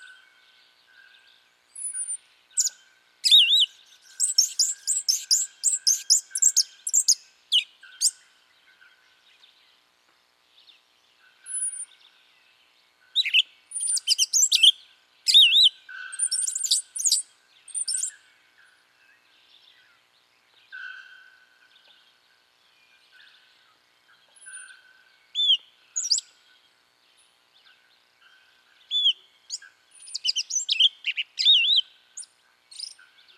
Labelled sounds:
Yellow-legged Thrush (Turdus flavipes)
- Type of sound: song